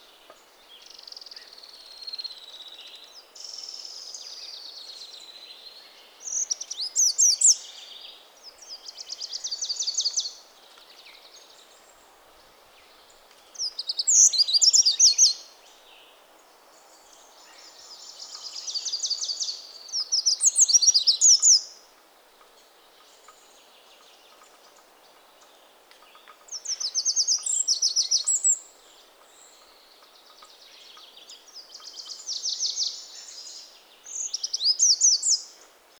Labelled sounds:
Red Warbler (Cardellina rubra)
- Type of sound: song